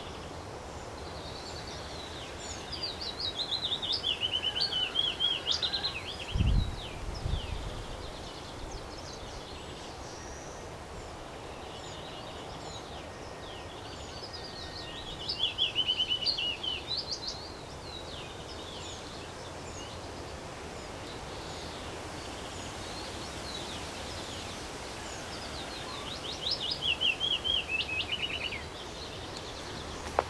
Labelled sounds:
Willow Warbler (Phylloscopus trochilus)